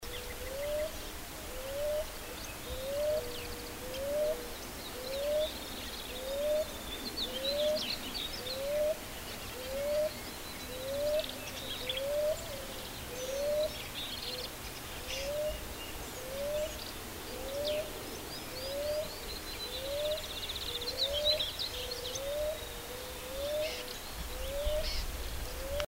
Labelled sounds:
Common Ground Dove (Columbina passerina)
- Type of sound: song
- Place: Kerr Wildlife Management Area, Kerr County, Texas, United States
- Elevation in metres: 650
- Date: 2013-06-28 07:00